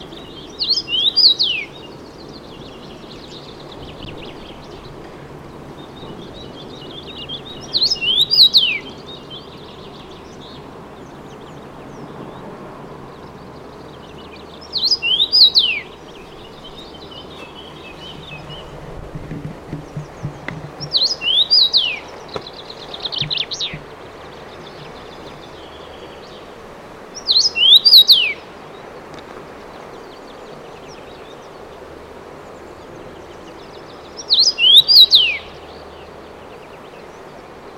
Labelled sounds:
Common Rosefinch (Carpodacus erythrinus)
- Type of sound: song